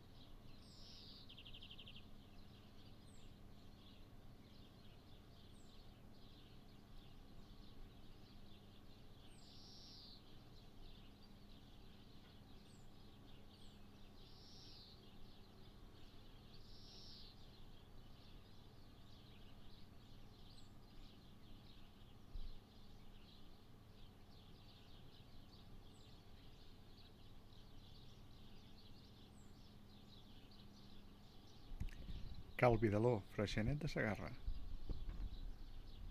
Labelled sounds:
European Greenfinch (Chloris chloris)
- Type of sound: song